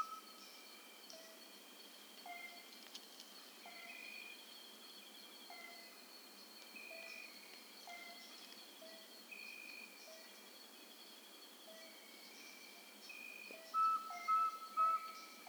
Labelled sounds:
East Brazilian Pygmy Owl (Glaucidium minutissimum)
- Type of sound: song